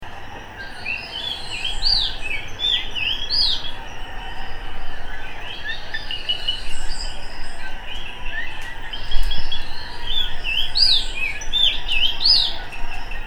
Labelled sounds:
Puerto Rican Oriole (Icterus portoricensis)
- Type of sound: song
- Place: Ceiba Country Inn, Ceiba, Saco, Puerto Rico
- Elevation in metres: 150
- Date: 2014-03-07 06:25
- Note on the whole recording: Bird singing primary song in wooded area behind the lodge, unseen. Habitat is humid tropical forest surrounding sparse residential area in foothills